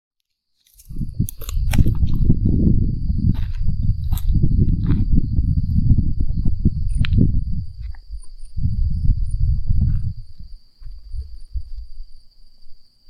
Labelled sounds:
Indian Eagle-Owl (Bubo bengalensis)
- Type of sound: call
- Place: Chamaradi, Bhavnagar, Gujarat, India
- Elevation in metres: 30
- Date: 2021-07-10 19:30